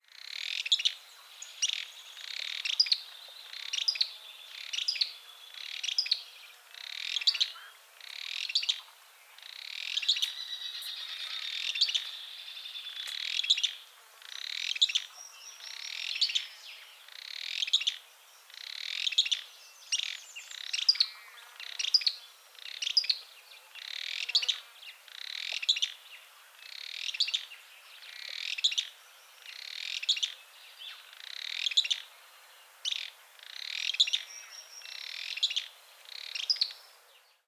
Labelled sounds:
Tawny-crowned Pygmy Tyrant (Euscarthmus meloryphus)
- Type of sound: song
- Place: Taco Pozo, Almirante Brown, Chaco, Argentina
- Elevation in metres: 260
- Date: 2017-11-14 07:50
- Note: Chaco bush